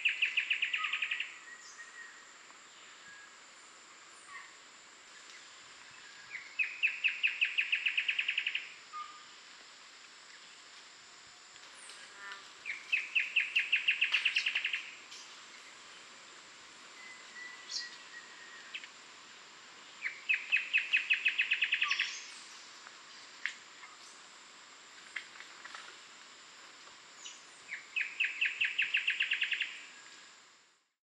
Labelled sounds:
Spot-tailed Antwren (Herpsilochmus sticturus)
- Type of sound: song